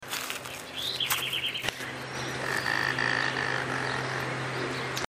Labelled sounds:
Anhinga (Anhinga anhinga)
- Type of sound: song
- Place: Viçosa, Minas Gerais, Brazil
- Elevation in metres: 800
- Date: 2011-01-10 15:00